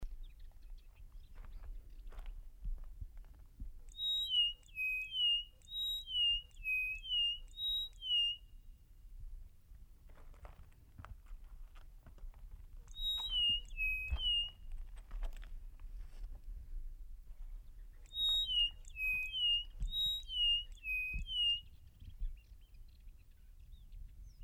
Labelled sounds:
Rosy-patched Bushshrike (Telophorus cruentus)
- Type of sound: duet, song
- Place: Assamo, Djibouti
- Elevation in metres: 550
- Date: 2016-01-04 08:00